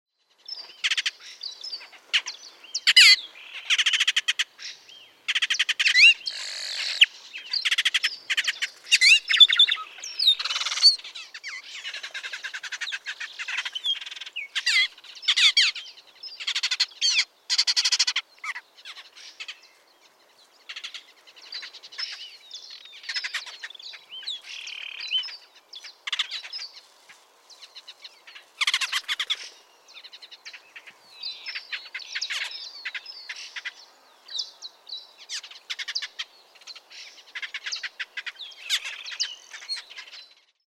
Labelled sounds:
Austral Blackbird (Curaeus curaeus)
- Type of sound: song